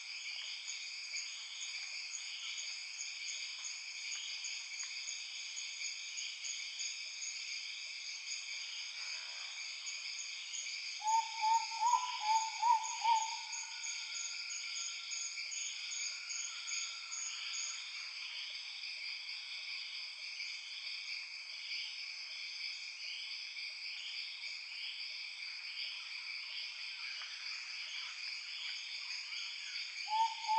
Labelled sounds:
Spotted Antpitta (Hylopezus macularius)
- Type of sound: song